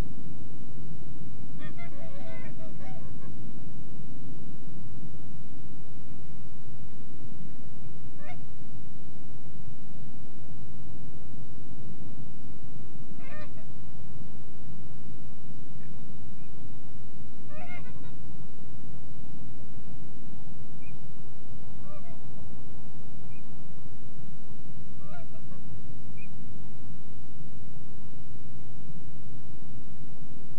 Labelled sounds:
Whooper Swan (Cygnus cygnus)
- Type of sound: nocturnal flight call